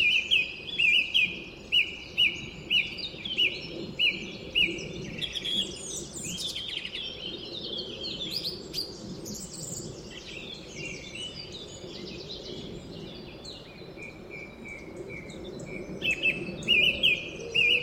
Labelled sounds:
Song Thrush (Turdus philomelos)
- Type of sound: song